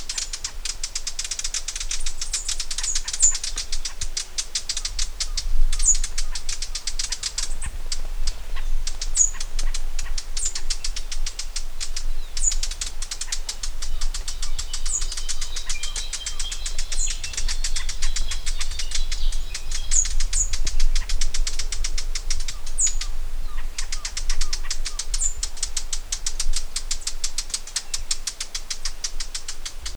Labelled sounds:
Grey-breasted Wood Wren (Henicorhina leucophrys)
- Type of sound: call